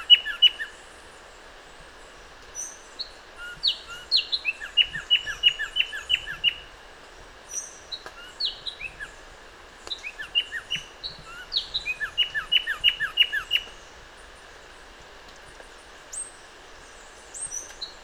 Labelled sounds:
Sepia-brown Wren (Cinnycerthia olivascens)